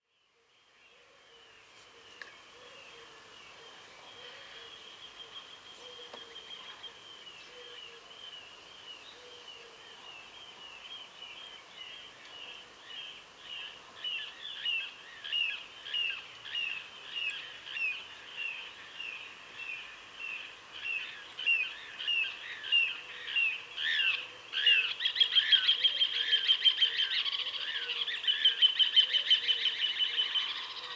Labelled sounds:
Little Ringed Plover (Charadrius dubius)
- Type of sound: song
- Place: Bodegraven, Bodegraven-Reeuwijk, Zuid-Holland, Netherlands
- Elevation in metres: 0
- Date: 2022-05-27 8:00